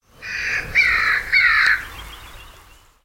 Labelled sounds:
Western Jackdaw (Coloeus monedula)
- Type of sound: call
- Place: Vuontee, Laukaa, Central Finland, Finland
- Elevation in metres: 90
- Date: 2009-04-20 07:00